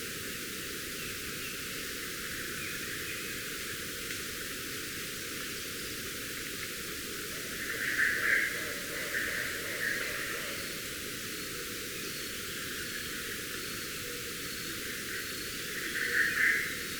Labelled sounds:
Little Greenbul (Eurillas virens)
- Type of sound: song